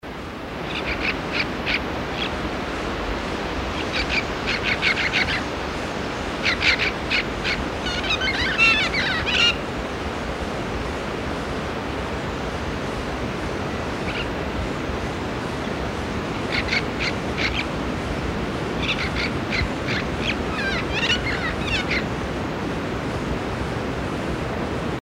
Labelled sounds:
Scaly-naped Amazon (Amazona mercenarius)
- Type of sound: flight call, flight calls
- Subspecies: mercenarius
- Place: Zamora-Chinchipe: Río Isimanchi at 2640 m, Ecuador
- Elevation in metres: 2640
- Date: 2003-02-12 7:32